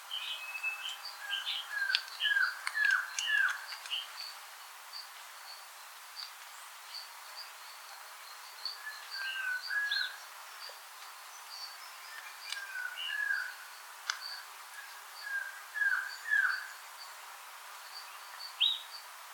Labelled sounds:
Masked Trogon (Trogon personatus)
- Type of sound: song
- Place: Yangana (Arsenio Castillo) (near Yangana), Loja, Loja, Ecuador
- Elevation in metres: 2300
- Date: 2016-10-24 08:30